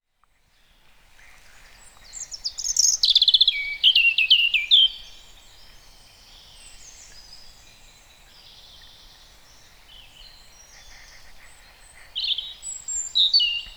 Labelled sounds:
European Robin (Erithacus rubecula)
- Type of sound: song
- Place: East Hertfordshire District, Hertfordshire, England, United Kingdom
- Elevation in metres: 90
- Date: 2024-03-21 09:12